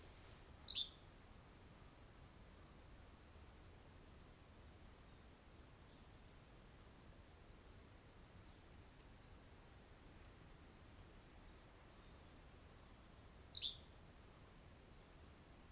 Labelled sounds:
Yellow-bellied Flycatcher (Empidonax flaviventris)
- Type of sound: Irregular call (when flying from perch to perch), call, song
- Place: Bon Portage Island (near Shag Harbour), Shelburne County, Nova Scotia, Canada
- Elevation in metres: 3
- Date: 2017-06-15 6:15
- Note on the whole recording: Recording contains mostly song, but at least two irregular calls made at 0:47 and 1:24 Zoom H2n